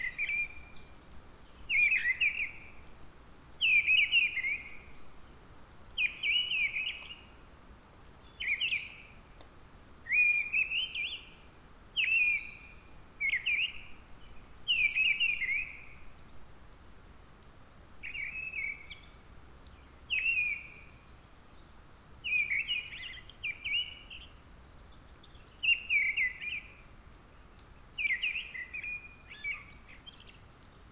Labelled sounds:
Mistle Thrush (Turdus viscivorus)
- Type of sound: song